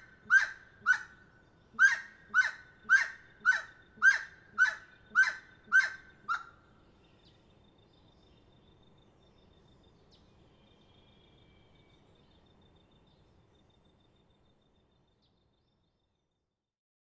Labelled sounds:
Slaty-breasted Wood Rail (Aramides saracura)
- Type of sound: call